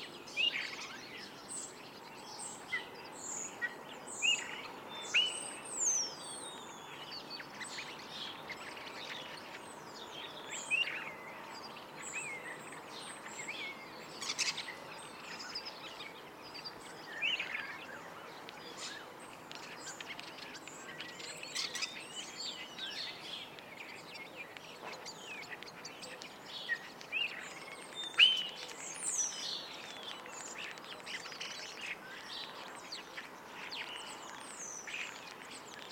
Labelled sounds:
Common Starling (Sturnus vulgaris)
- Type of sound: call